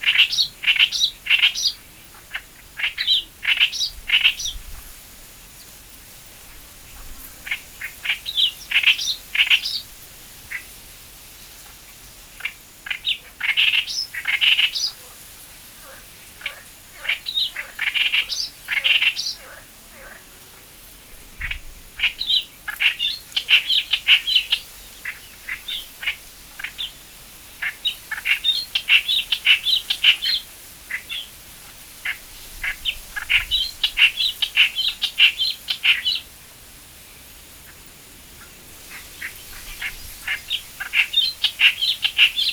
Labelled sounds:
Clamorous Reed Warbler (Acrocephalus stentoreus)
- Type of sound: song